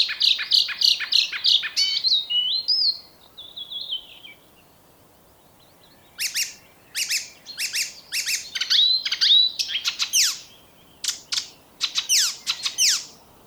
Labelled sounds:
Icterine Warbler (Hippolais icterina)
- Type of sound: song